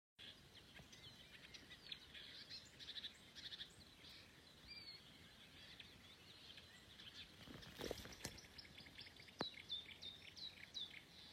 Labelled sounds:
Marsh Warbler (Acrocephalus palustris)
- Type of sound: song
- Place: Strängnäs Municipality, Södermanlands län, Sweden
- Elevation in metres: 10
- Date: 2019-06-08 06:15